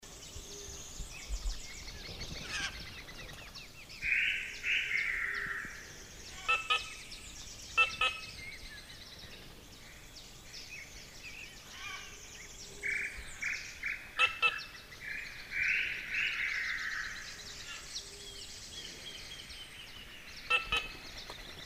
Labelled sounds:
Tataupa Tinamou (Crypturellus tataupa)
- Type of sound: song
- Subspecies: tataupa
- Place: Salta: Gallinato, 1370 m, Argentina
- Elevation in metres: 1370
- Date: 2015-10-31 06:28